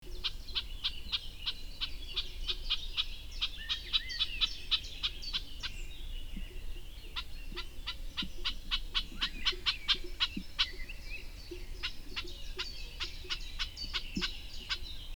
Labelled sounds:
Red-backed Shrike (Lanius collurio)
- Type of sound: call
- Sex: male
- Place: Antist, Hautes-Pyrénées, Languedoc-Roussillon Midi-Pyrénées, France
- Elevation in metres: 550
- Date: 2016-05-17 07:30
- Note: Recorded with Tascam DR05 and amplified parabole Wildtronics, mono model - Normaliszed with Audacity - Habitat : bushes and open fields. A male on a stake